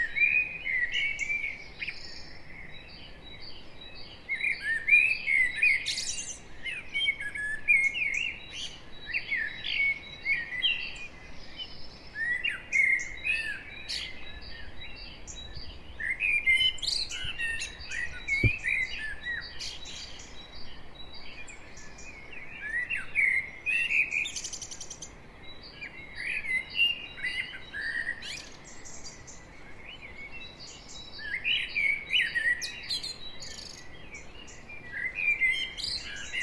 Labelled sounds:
Common Blackbird (Turdus merula)
- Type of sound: song